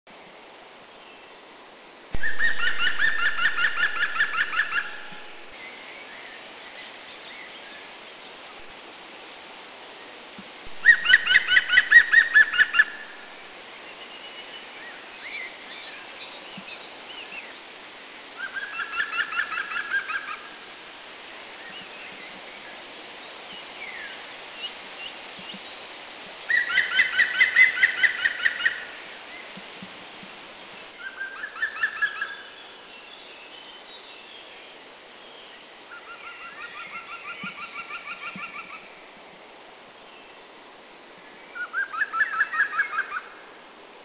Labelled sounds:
European Green Woodpecker (Picus viridis)
- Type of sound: call
- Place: Viersel, Antwerp, Flanders, Belgium
- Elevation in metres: 10
- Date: 2010-05-15 08:00